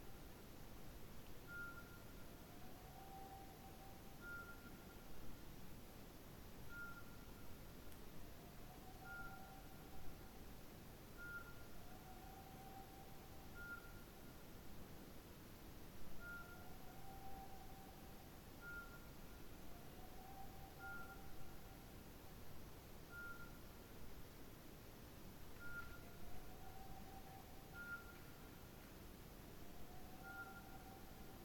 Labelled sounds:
Eurasian Pygmy Owl (Glaucidium passerinum)
- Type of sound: song